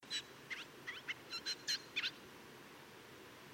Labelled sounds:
Golden-backed Mountain Tanager (Cnemathraupis aureodorsalis)
- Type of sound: call
- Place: Huánuco: Bosque Unchog, Peru
- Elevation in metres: 3600
- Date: 2015-06-11 08:00